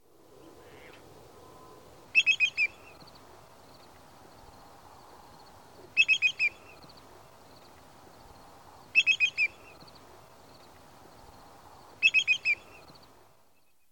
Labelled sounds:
Greater Yellowlegs (Tringa melanoleuca)
- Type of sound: call
- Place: Palmer Lake, Chilcotin, British Columbia, Canada
- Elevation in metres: 1200
- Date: 1985-07-11 10:00